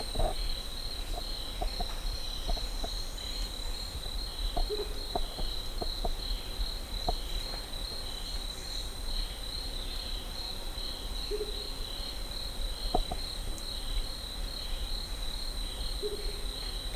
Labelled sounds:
Andean Motmot (Momotus aequatorialis)
- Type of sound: call
- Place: Otun Quimbaya, Colombia
- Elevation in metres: 2000
- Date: 2016-01-31 09:00